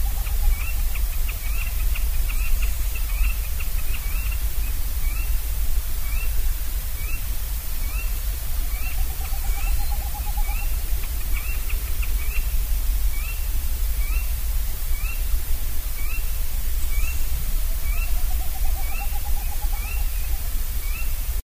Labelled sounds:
Wilson's Snipe (Gallinago delicata)